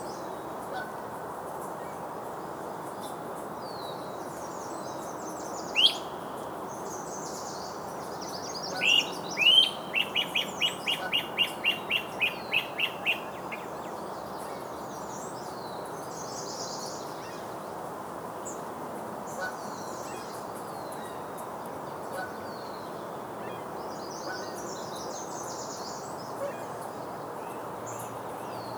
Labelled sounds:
Great Crested Flycatcher (Myiarchus crinitus)
- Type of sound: song